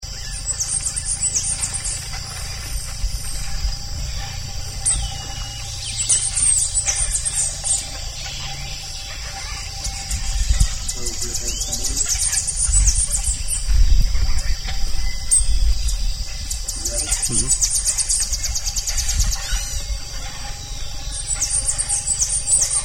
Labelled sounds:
Bananaquit (Coereba flaveola)
- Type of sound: song
- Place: Rio Claro, Doradal, Antioquia, Colombia
- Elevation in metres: 1500
- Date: 2009-07-04 07:00